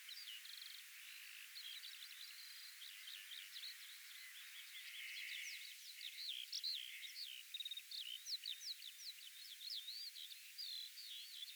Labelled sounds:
Eurasian Skylark (Alauda arvensis)
- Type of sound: song